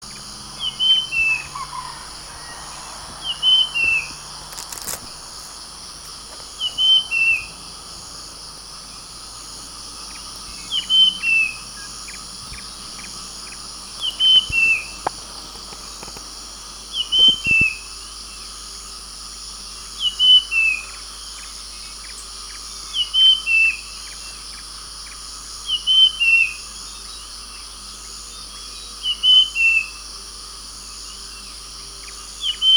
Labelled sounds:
Puff-throated Babbler (Pellorneum ruficeps)
- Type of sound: call
- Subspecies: acrum
- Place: Banding Dam area, logging road, Perak, Malaysia
- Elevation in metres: 322
- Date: 2010-08-31 10:00